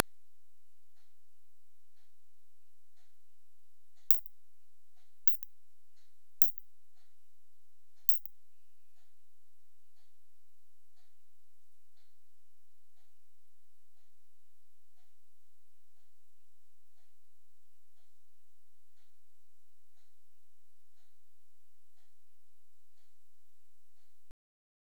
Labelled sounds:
Limnos Bush-cricket (Isophya lemnotica)
- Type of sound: ? calling song
- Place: Aegaean Islands: Limnos, Island of Lemnos, 15-25 v 2015, coll. Luc Willemse, location:, Greece
- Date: 2015-05-26 00:45